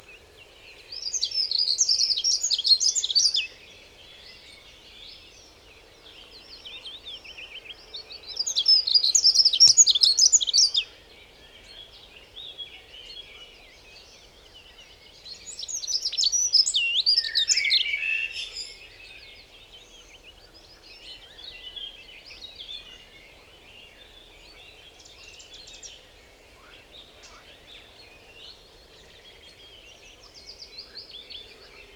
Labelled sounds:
Dunnock (Prunella modularis)
- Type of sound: song
- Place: Dithmarschen (near Heide), Schleswig-Holstein, Germany
- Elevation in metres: 0
- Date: 2019-06-05 20:00